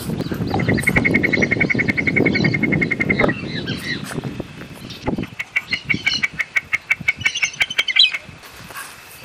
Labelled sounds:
South American Snipe (Gallinago paraguaiae)
- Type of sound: song
- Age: adult
- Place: Setor Samambaia, mata seca, perto da UFG-Agronomia, Goiânia-Goiás, Brazil
- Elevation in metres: 750
- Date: 2019-10-14 17:26